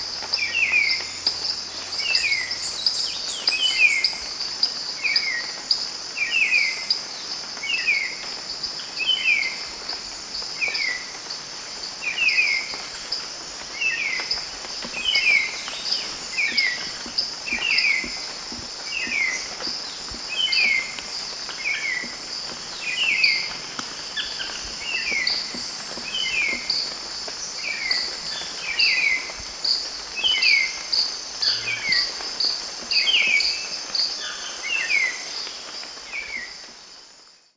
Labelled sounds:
Scarlet-rumped Cacique (Cacicus microrhynchus)
- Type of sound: song?